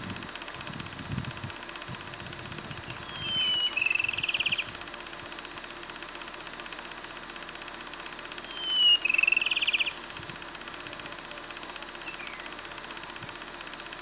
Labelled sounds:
African Rock Pipit (Anthus crenatus)
- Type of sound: song